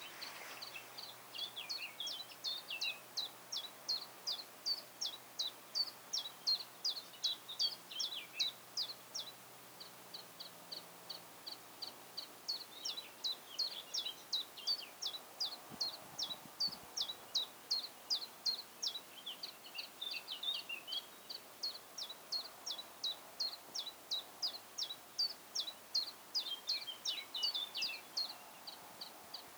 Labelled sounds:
Common Chiffchaff (Phylloscopus collybita)
- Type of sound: song
- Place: Baume-les-Dames, Doubs, Franche-Comté, France
- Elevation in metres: 320
- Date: 2015-05-22 14:56
- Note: song and "drr drr" coll. 2 meter of bird